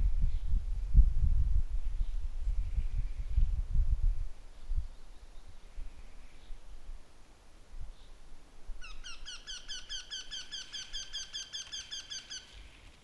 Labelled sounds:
Eurasian Wryneck (Jynx torquilla)
- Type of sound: song